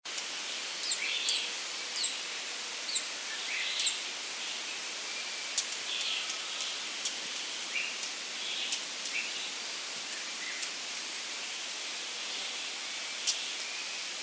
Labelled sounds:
Versicolored Emerald (Chrysuronia versicolor)
- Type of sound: call, song
- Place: Rio Piavú, Camburi, São Sebastião, São Paulo, Brazil
- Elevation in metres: 25
- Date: 1999-11-01 5:30
- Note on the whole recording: DCB 289-3